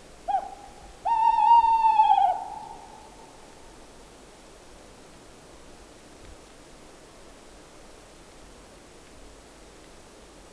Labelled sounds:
Tawny Owl (Strix aluco)